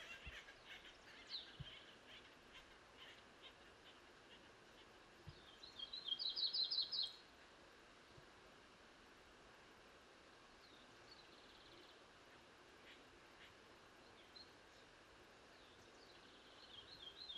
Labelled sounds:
Acorn Woodpecker (Melanerpes formicivorus)